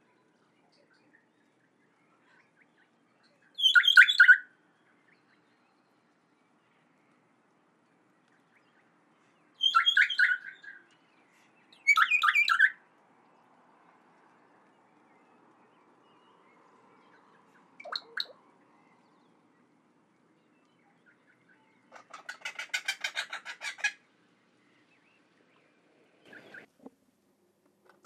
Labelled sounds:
New Zealand Kaka (Nestor meridionalis)
- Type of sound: call